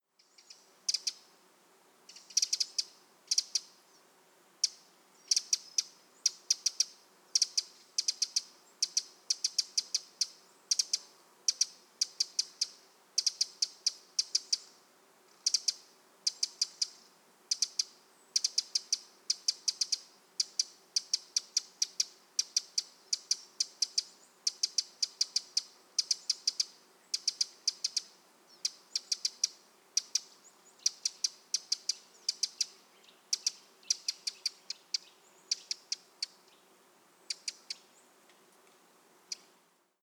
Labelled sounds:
Eurasian Wren (Troglodytes troglodytes)
- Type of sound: call
- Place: Puilaurens, Aude, Occitanie, France
- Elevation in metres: 950
- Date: 2020-10-31 14:50